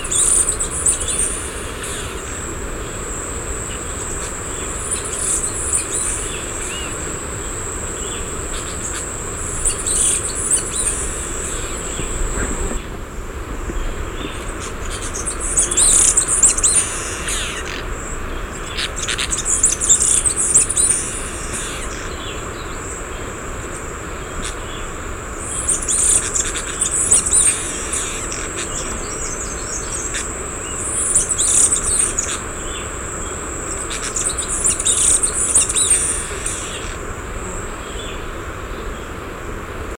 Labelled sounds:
Slaty Finch (Haplospiza rustica)
- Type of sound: song